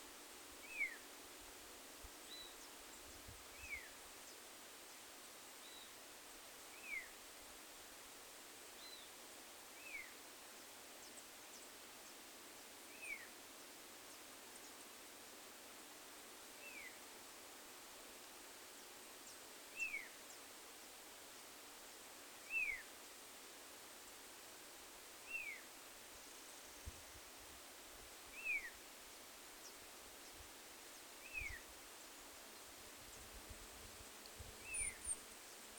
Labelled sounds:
Ocellated Tapaculo (Acropternis orthonyx)
- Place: El Guayabo (Neira, Caldas), Colombia
- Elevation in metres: 3400
- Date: 2024-02-29 10:17